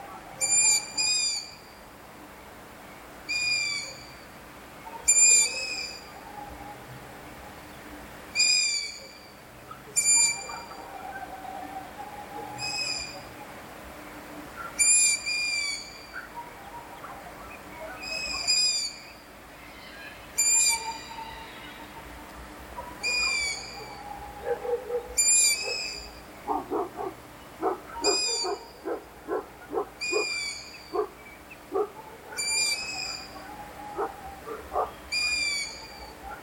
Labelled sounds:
Long-eared Owl (Asio otus)
- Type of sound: begging call
- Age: juvenile
- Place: Gmina Szamocin (near Lipia Góra), chodzieski, wielkopolskie, Poland
- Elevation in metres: 50
- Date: 2015-06-13 00:30
- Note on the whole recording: within village limitis